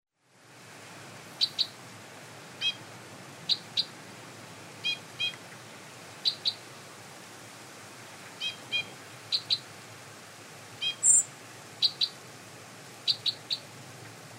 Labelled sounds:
Two-barred Crossbill (Loxia leucoptera)
- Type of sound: call
- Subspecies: bifasciata
- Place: Björn, Uppland, Sweden
- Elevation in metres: 0
- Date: 2011-10-23 10:15
- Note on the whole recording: Same bird as on XC89063, later being joined by more Two-barreds and Commons that came flying in from the Baltic